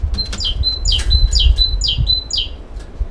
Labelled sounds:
Great Tit (Parus major)
- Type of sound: song
- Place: Gimillan, near Cogne, Valle d'Aosta, Italy
- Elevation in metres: 1800
- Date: 2024-04-28 11:13